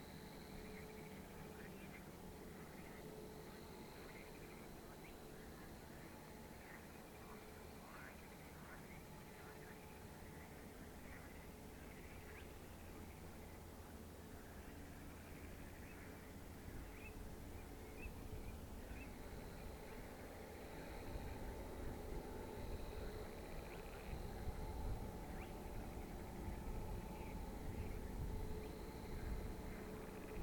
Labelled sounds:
Spotted Crake (Porzana porzana)
- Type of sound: song